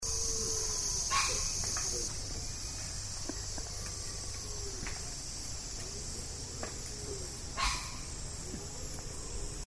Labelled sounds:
Halmahera Paradise-crow (Lycocorax pyrrhopterus)
- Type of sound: call
- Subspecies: pyrrhopterus
- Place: Foli, Halmahera, Indonesia
- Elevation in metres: 150
- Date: 2011-08-21 08:00